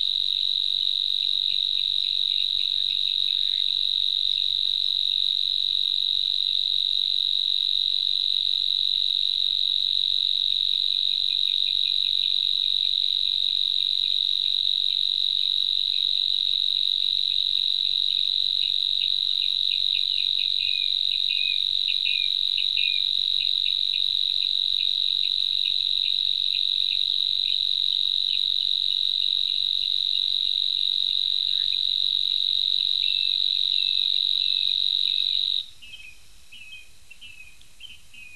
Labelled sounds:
Savi's Warbler (Locustella luscinioides)
- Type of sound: song